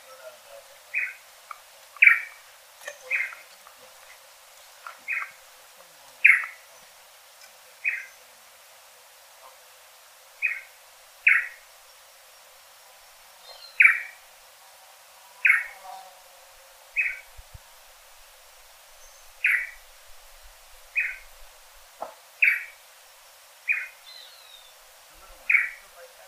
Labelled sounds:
Long-billed Wren (Cantorchilus longirostris)
- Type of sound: call, song
- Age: adult
- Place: Barbalha, Ceará, Brazil
- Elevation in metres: 900
- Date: 2022-03-13 13:00